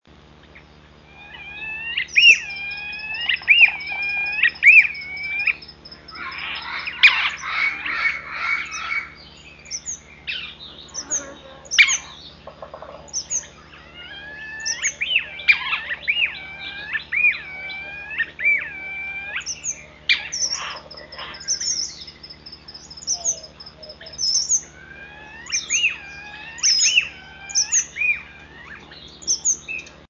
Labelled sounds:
Moustached Woodcreeper (Xiphocolaptes falcirostris)
- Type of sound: song
- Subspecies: falcirostris
- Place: RPPN Olho D'água do Urucu, Parambu, state of Ceará, Brazil
- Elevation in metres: 580
- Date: 2007-03-19 09:00